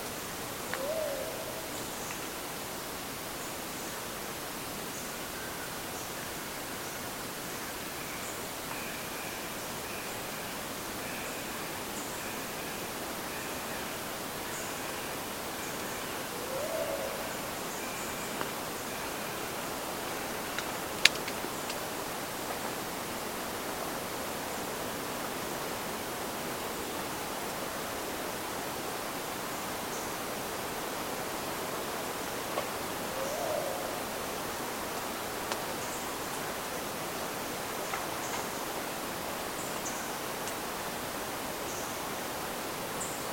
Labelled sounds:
African Wood Owl (Strix woodfordii)
- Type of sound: call
- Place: Dibililo camp, Mafwemiro forest, Mpwapwa, Dodoma Region, Tanzania
- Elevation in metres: 1972
- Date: 2019-06-10 03:37